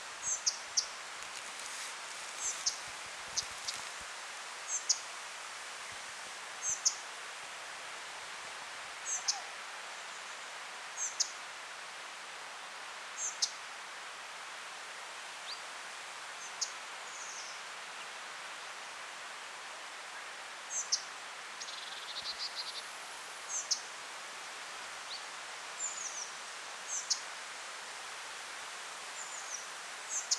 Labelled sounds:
Spotted Flycatcher (Muscicapa striata)
- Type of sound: song